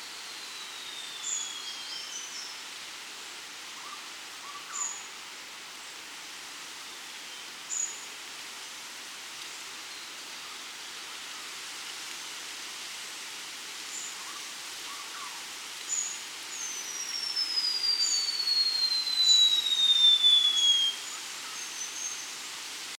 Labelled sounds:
Sharpbill (Oxyruncus cristatus)
- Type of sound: song